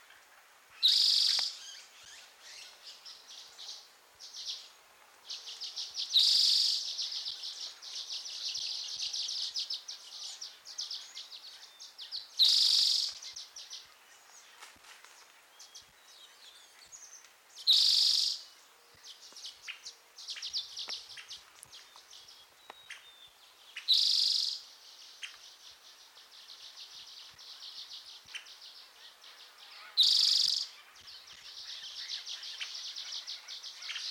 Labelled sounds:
Spotted Towhee (Pipilo maculatus)
- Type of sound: song